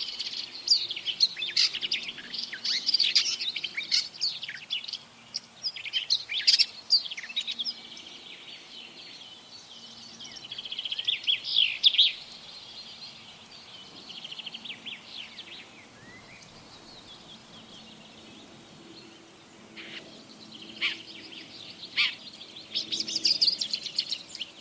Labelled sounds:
Red-backed Shrike (Lanius collurio)